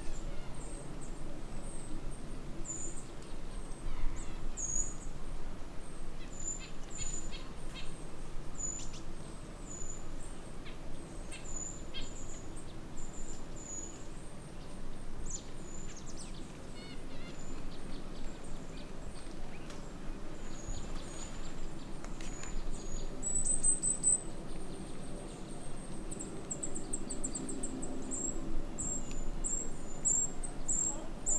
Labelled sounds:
Brown Creeper (Certhia americana)
- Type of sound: call